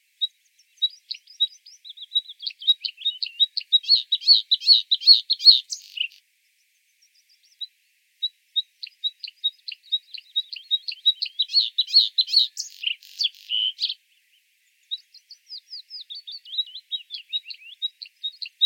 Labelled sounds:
Bluethroat (Luscinia svecica)
- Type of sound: song